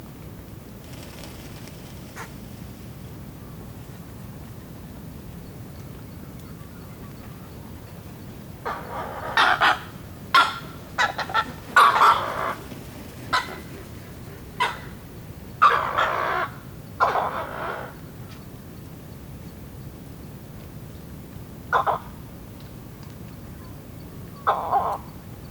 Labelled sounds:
Australian White Ibis (Threskiornis molucca)
- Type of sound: call
- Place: Meningie West, Coorong District Council, South Australia, Australia
- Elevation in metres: 10
- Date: 2022-03-03 06:00